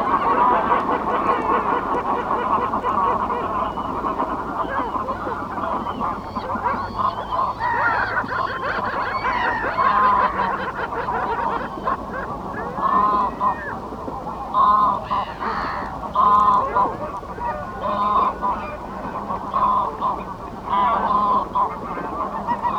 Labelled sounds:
Caspian Gull (Larus cachinnans)